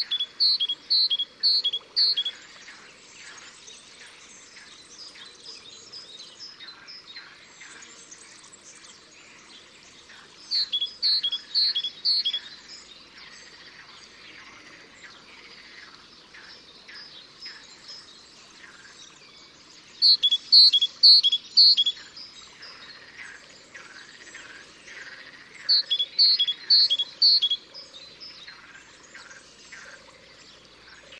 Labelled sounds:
Great Tit (Parus major)
- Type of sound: song